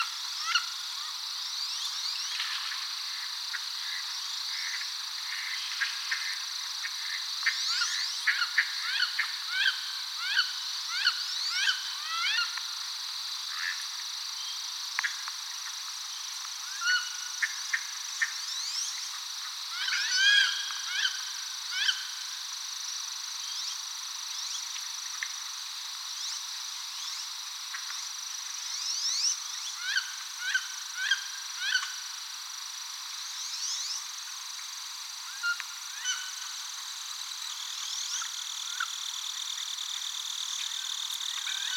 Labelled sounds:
Wood Duck (Aix sponsa)
- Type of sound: call
- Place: Moose Hill Farm TTOR, Norfolk County, Massachusetts, United States
- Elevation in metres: 140
- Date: 2019-10-25 10:00